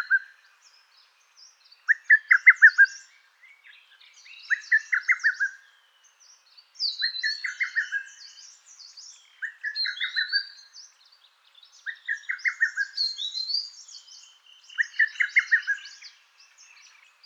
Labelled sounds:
Lesser Cuckoo (Cuculus poliocephalus)
- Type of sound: song